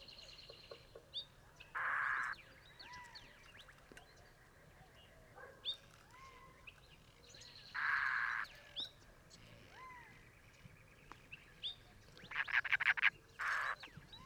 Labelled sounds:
Curve-billed Thrasher (Toxostoma curvirostre)